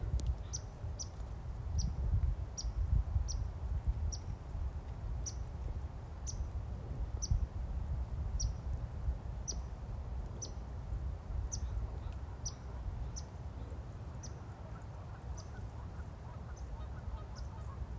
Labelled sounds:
Swamp Sparrow (Melospiza georgiana)
- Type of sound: call
- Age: adult
- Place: Maple Ridge, Metro Vancouver, British Columbia, Canada
- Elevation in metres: 0
- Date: 2021-01-03 09:30